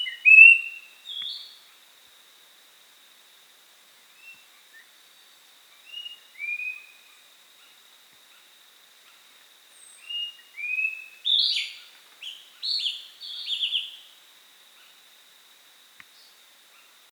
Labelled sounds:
Rusty-breasted Cuckoo (Cacomantis sepulcralis)
- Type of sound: song